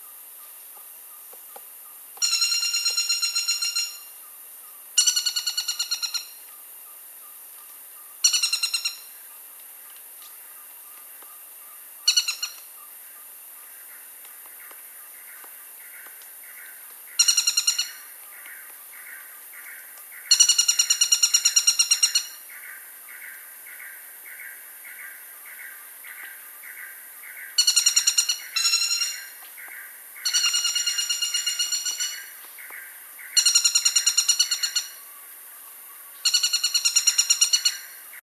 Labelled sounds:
Greater Flameback (Chrysocolaptes guttacristatus)
- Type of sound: song